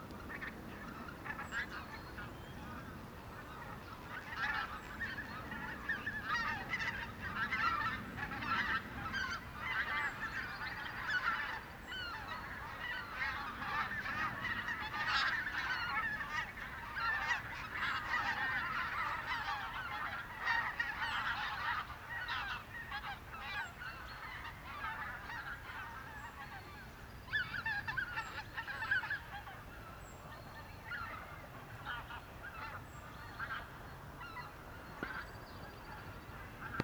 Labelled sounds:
Greylag Goose (Anser anser)